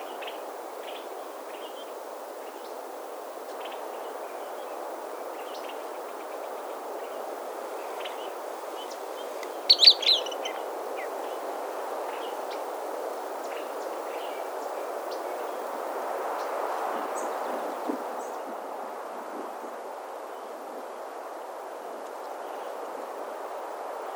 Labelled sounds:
Buff-breasted Flycatcher (Empidonax fulvifrons)